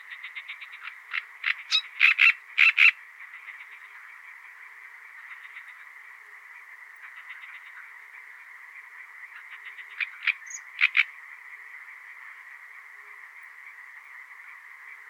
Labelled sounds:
Great Reed Warbler (Acrocephalus arundinaceus)
- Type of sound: song
- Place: Gmina Ułęż (near Sarny), Powiat rycki, Lubelskie, Poland
- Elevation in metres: 130
- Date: 2021-05-21 21:30
- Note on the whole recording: fish pound